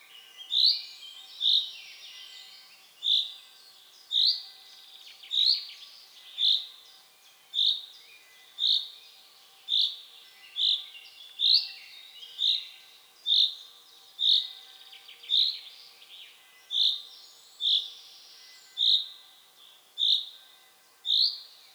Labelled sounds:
Common Chaffinch (Fringilla coelebs)
- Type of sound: call